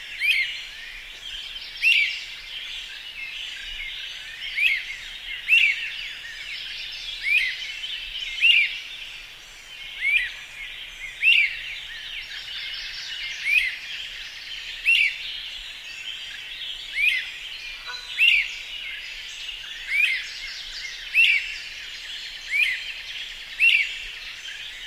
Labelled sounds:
Great Crested Flycatcher (Myiarchus crinitus)
- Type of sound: dawn song